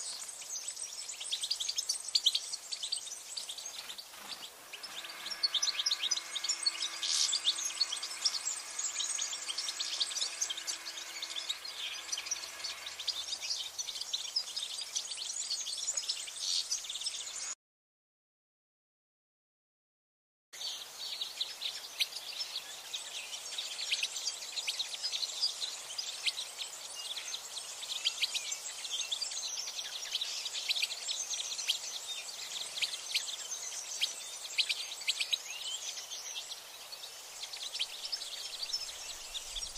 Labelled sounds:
European Goldfinch (Carduelis carduelis)